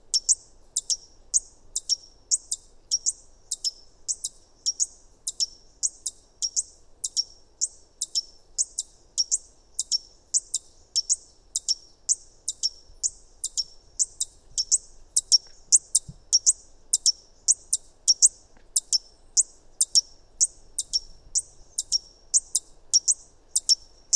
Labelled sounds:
Mexican Violetear (Colibri thalassinus)
- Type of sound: song